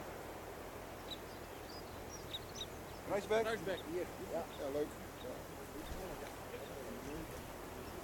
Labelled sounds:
Red Crossbill (Loxia curvirostra)
- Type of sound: flight call
- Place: Breskens, Sluis, Zeeland, Netherlands
- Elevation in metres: 10
- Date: 2015-03-07 08:00